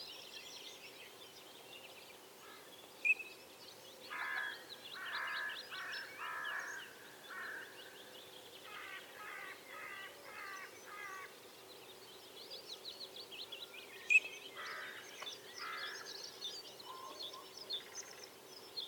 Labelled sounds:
Eurasian Teal (Anas crecca)
- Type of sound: call
- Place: Putte, Woensdrecht, Noord-Brabant, Netherlands
- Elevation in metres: 20
- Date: 2020-04-07 00:00